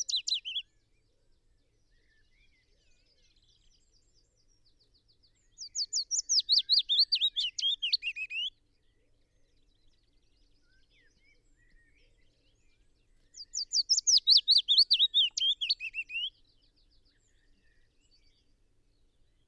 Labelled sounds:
Willow Warbler (Phylloscopus trochilus)
- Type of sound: song